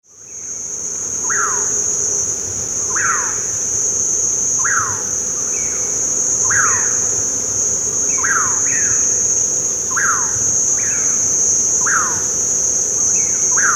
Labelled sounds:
Pauraque (Nyctidromus albicollis)
- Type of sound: song
- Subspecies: albicollis
- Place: Guayas: Cerro Blanco, Ecuador
- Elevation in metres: 50
- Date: 1996-12-24 18:50